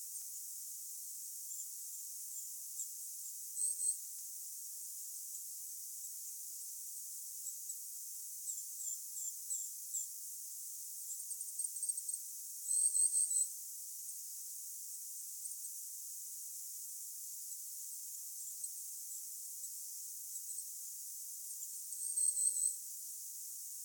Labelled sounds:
Goldcrest (Regulus regulus)
- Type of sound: call